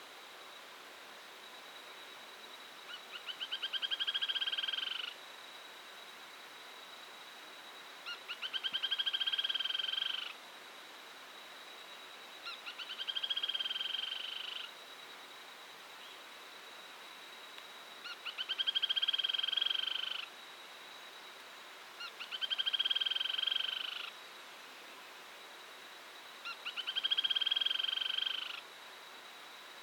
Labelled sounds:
Cinereous-breasted Spinetail (Synallaxis hypospodia)
- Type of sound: call
- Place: Apolo (near Santa Cruz), Franz Tamayo, Departamento de La Paz, Bolivia
- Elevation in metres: 1650
- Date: 2021-12-05 17:56